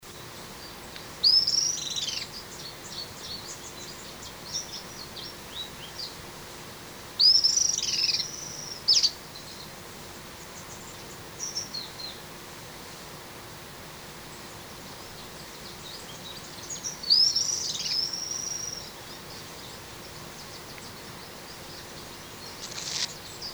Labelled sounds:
White-banded Tyrannulet (Mecocerculus stictopterus)
- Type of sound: call
- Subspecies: taeniopterus
- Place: Carpish Tunnel, near Huanuco, Peru
- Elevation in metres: 2760
- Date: 1983-08-08